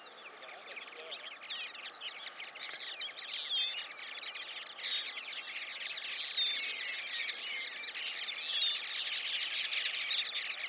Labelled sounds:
Common Linnet (Linaria cannabina)
- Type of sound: flight call
- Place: Villepreux, Yvelines, Île-de-France, France
- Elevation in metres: 80
- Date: 2020-03-17 07:00